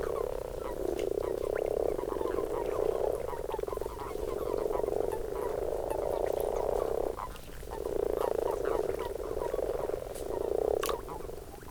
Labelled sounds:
Common Frog (Rana temporaria)
- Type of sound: advertisement call